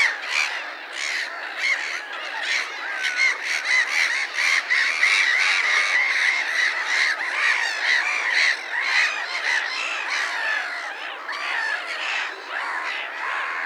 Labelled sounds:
Black-headed Gull (Chroicocephalus ridibundus)